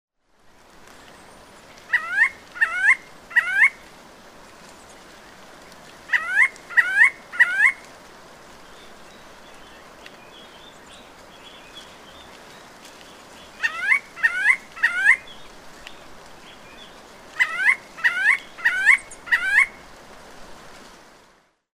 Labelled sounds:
Ruddy Foliage-gleaner (Clibanornis rubiginosus)
- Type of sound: song
- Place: Finca Rubel Chaim, Alta Verapaz, Guatemala
- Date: 2024-02-17 17:00